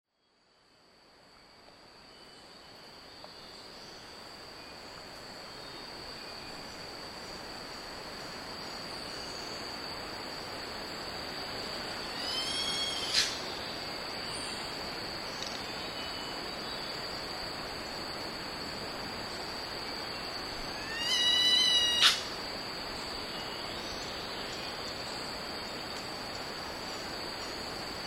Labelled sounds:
Strong-billed Woodcreeper (Xiphocolaptes promeropirhynchus)
- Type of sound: call
- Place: Parque Nacional Pico Bonito, Sector Sur - Corozal, Atlantida, Honduras
- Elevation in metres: 2100
- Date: 2012-06-09 06:30